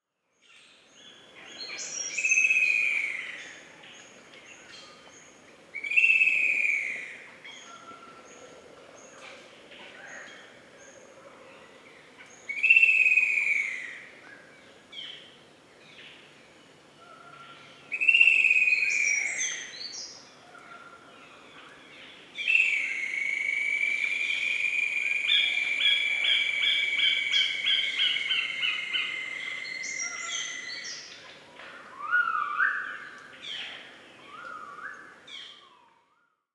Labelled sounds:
Yellow-billed Kingfisher (Syma torotoro)
- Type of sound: song
- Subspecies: flavirostris
- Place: Old Coen Track, Iron Range National Park, Queensland, Australia
- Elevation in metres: 40
- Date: 2018-08-26 06:30